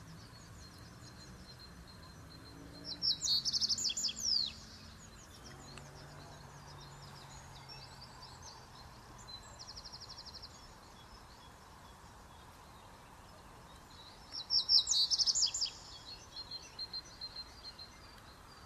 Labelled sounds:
Common Reed Bunting (Emberiza schoeniclus)
- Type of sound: song